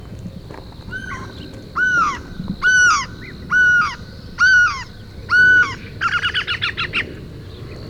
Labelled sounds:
Great Spotted Cuckoo (Clamator glandarius)
- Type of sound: call
- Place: Località Poderone, Magliano in Toscana, Grosseto, Italy
- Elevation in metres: 120
- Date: 2010-05-15 20:00
- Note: Calls from an unpaired bird (male?)